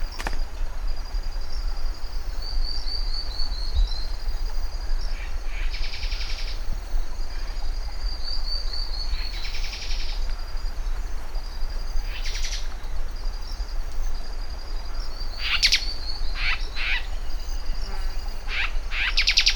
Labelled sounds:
White-bibbed Antbird (Myrmoderus loricatus)